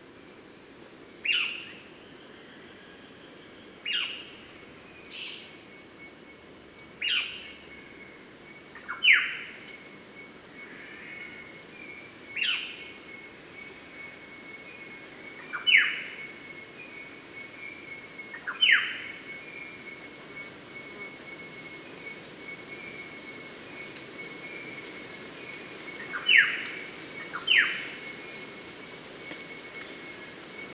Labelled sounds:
Australasian Figbird (Sphecotheres vieilloti)
- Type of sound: call